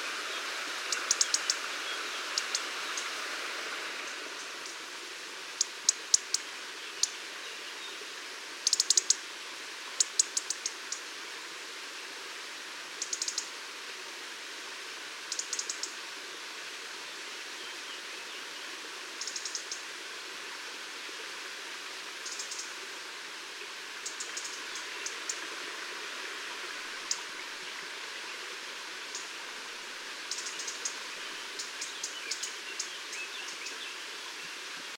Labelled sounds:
European Robin (Erithacus rubecula)
- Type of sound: call